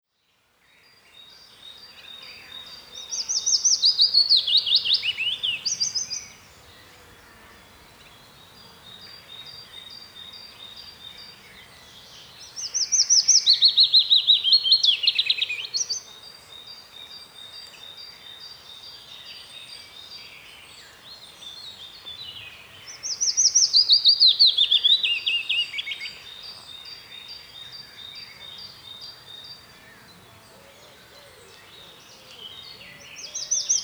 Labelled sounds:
Willow Warbler (Phylloscopus trochilus)
- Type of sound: song
- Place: Naturpark Stromberg-Heuchelberg, Baden-Württemberg, Germany
- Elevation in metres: 360
- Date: 2015-04-26
- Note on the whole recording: Perched on top of tall oak. Morning in deciduous forest